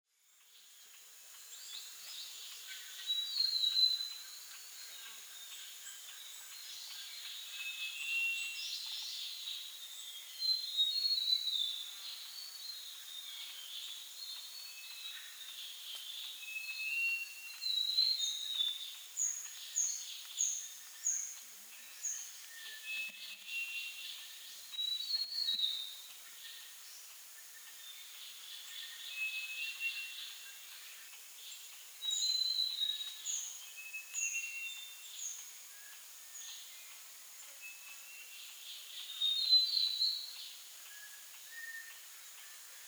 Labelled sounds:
Uganda Woodland Warbler (Phylloscopus budongoensis)
- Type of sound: call
- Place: Budongo Forest, Uganda
- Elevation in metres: 1100
- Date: 2015-03-14 10:13